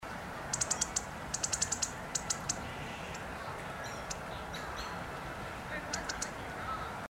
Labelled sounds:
Hawfinch (Coccothraustes coccothraustes)
- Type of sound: call, flight call
- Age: adult
- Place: Temple of Heaven, Beijing, China
- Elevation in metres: 40
- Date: 2023-11-14 14:36
- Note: The sound by several Hawfinch chasing through a cypress forest